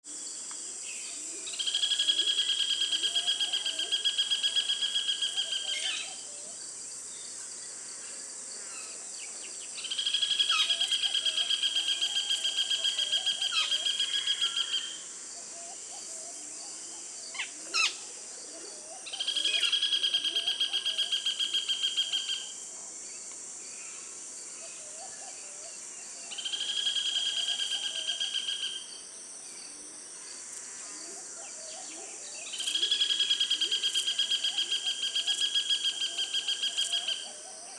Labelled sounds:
Forest Kingfisher (Todiramphus macleayii)
- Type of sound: call
- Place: Kingfisher Park Julatten, Atherton Tableland Qld, Australia
- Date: 2011-12-24 07:24